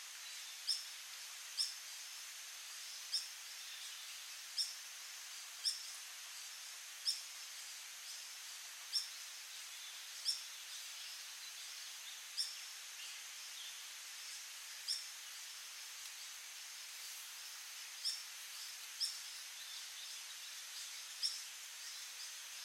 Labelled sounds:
Green Hermit (Phaethornis guy)
- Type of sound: call
- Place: TInamou Birding Reserve, Manizales, Caldas, Colombia
- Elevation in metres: 1200
- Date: 2020-03-14 12:00